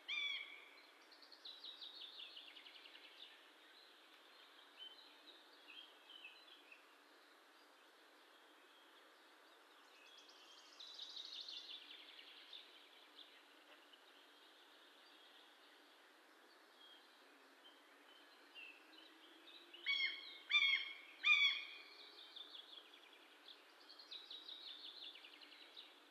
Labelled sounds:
Common Buzzard (Buteo buteo)
- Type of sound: call